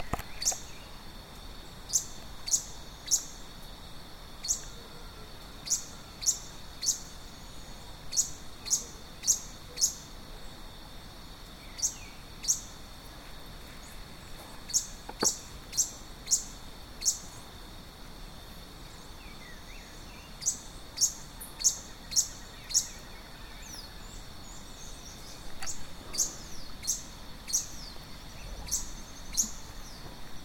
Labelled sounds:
Great-billed Hermit (Phaethornis malaris)
- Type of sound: song
- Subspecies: moorei
- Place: Quebrada North of El Progreso, Chinchipe, Provincia de Zamora Chinchipe, Ecuador
- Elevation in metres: 1200
- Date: 2019-07-05 09:00